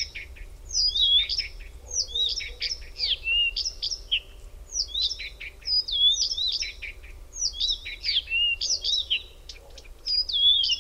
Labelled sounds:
Blyth's Reed Warbler (Acrocephalus dumetorum)